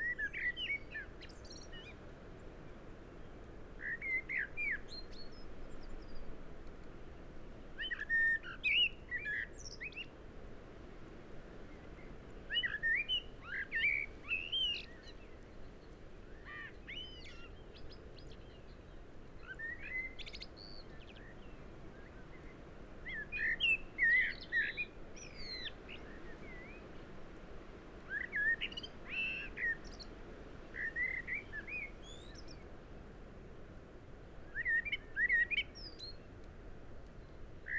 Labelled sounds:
Common Blackbird (Turdus merula)
- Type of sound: song